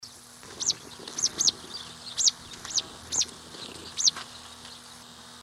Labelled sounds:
Citrine Wagtail (Motacilla citreola)
- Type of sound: alarm call, call
- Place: Barda, Ekhirit-Bulagatsky District, Irkutskaya oblast', Russian Federation
- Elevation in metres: 500
- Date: 1993-06-27 13:00